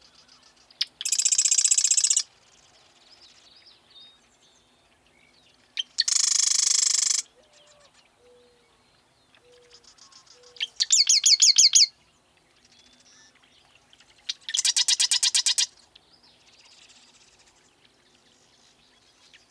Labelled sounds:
Marsh Wren (Cistothorus palustris)
- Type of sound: song